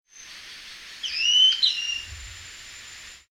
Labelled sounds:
Fuscous Flycatcher (Cnemotriccus fuscatus)
- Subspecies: duidae